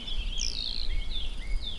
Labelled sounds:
Woodlark (Lullula arborea)
- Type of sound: alarm call
- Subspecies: arborea
- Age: adult
- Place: Filkeháza, Sátoraljaújhely District, Borsod-Abaúj-Zemplén, Hungary
- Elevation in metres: 200
- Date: 2023-06-17 07:48
- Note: Not modified. On a grassy field, where there were recently fledged birds, an adult was alarming (I only managed to catch one alarm call)